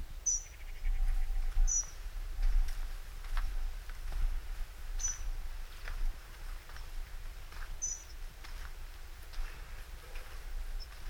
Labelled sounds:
Dunnock (Prunella modularis)